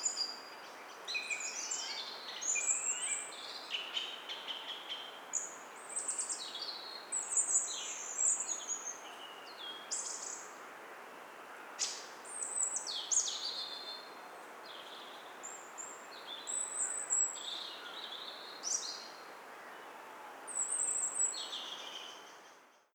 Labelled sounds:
Song Thrush (Turdus philomelos)
- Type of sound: song